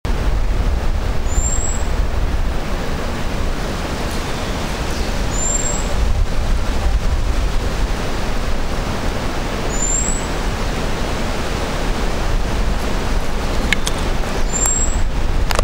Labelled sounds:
Orange-breasted Fruiteater (Pipreola jucunda)
- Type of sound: song
- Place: Gralarias Reserve at Northwest Ecuador, Ecuador
- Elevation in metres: 1780
- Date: 2007-06-02 10:47